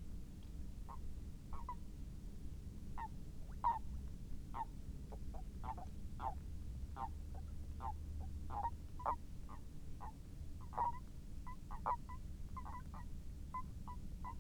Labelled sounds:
Common Toad (Bufo bufo)
- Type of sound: advertisement call